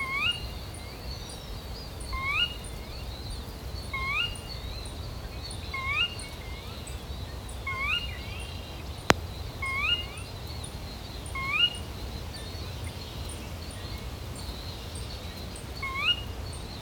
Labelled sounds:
Sora (Porzana carolina)
- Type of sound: song